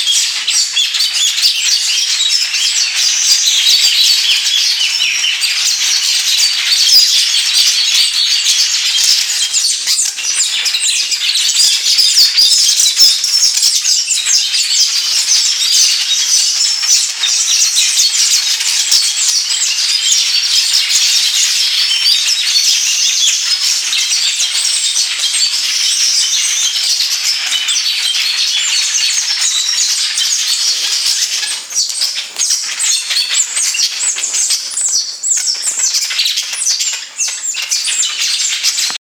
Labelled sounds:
Village Weaver (Ploceus cucullatus)
- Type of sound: call